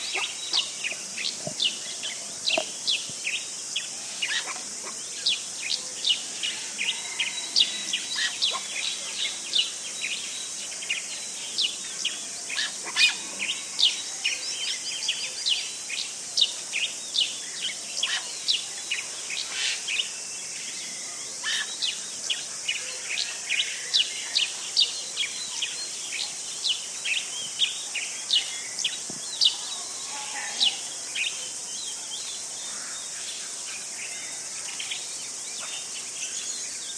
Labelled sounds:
Yellow-throated Sparrow (Gymnoris xanthocollis)
- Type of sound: song
- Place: Kalavande, Chiplun, India
- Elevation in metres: 130
- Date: 2011-05-01 06:52